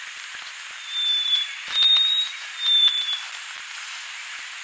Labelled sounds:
Grey-headed Nigrita (Nigrita canicapillus)
- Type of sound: song
- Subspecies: emiliae
- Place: Antwikwaa, Ghana
- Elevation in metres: 150
- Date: 2012-03-11 9:19